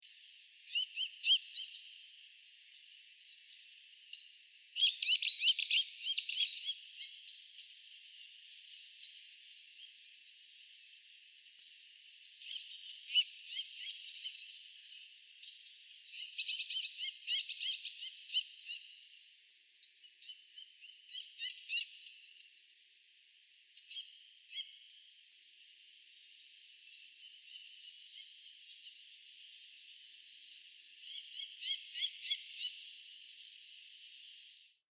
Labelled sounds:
Common Kestrel (Falco tinnunculus)
- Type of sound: call
- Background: (Achtergrond: Cetti's Zanger)
- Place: Achterhaven Zeebrugge, West-Vlaanderen, Belgium
- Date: 2007-10-20 11:55